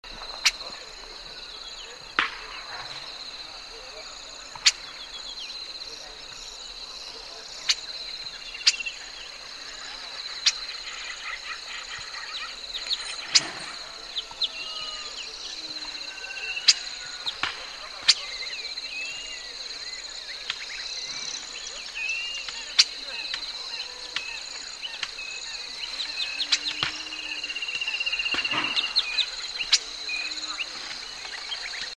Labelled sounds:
Holub's Golden Weaver (Ploceus xanthops)
- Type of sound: call
- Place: wetland NE of Lk Mburo NP, Uganda
- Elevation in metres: 1335
- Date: 2015-09-12 07:17